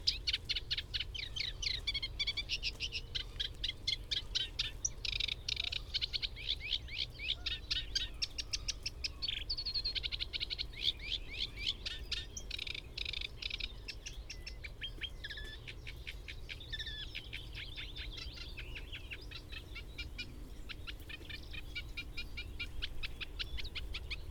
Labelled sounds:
Eurasian Reed Warbler (Acrocephalus scirpaceus)
- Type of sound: song
- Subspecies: scirpaceus
- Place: Great Britain, Somerset, England, United Kingdom
- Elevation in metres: 0
- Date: 2019-04-26 13:45